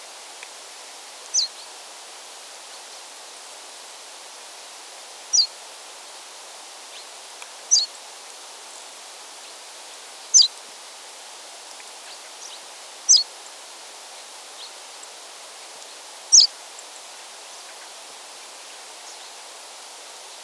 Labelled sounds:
Pallas's Reed Bunting (Emberiza pallasi)
- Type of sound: call